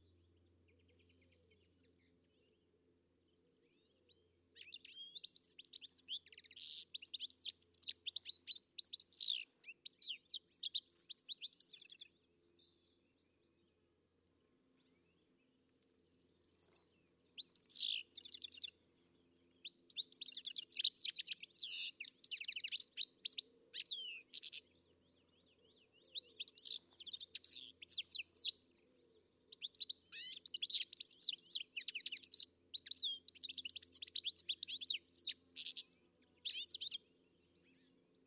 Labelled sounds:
European Goldfinch (Carduelis carduelis)
- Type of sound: song